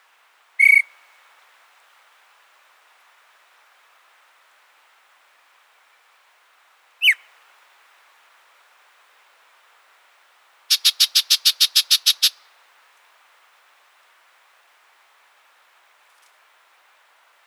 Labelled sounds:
Yellow-breasted Chat (Icteria virens)
- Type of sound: song